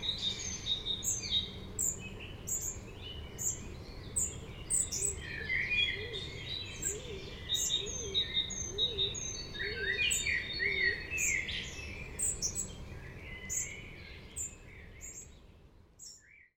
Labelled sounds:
Spotted Flycatcher (Muscicapa striata)